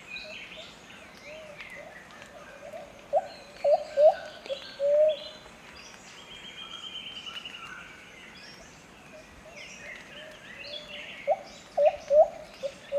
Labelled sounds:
Plumbeous Pigeon (Patagioenas plumbea)
- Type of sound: song